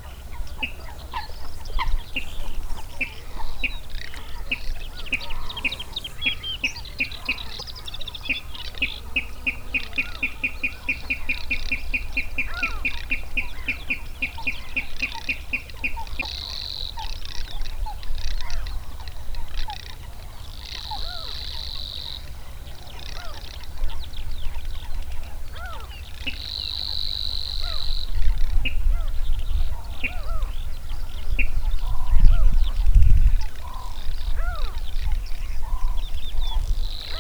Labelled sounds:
Water Rail (Rallus aquaticus)